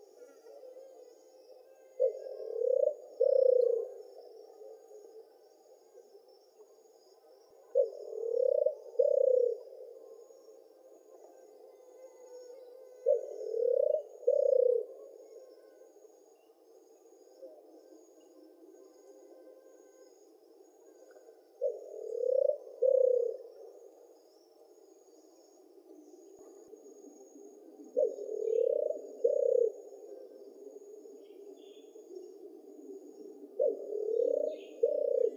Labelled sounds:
White-crowned Pigeon (Patagioenas leucocephala)
- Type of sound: song